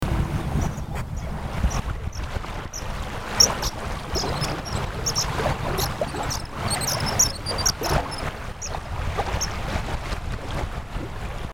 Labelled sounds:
White-rumped Sandpiper (Calidris fuscicollis)
- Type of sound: flight call
- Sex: female, male
- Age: adult
- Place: Ilha Marchantaria, south of Manaus, Brazil
- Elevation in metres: 10
- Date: 2022-09-04 09:00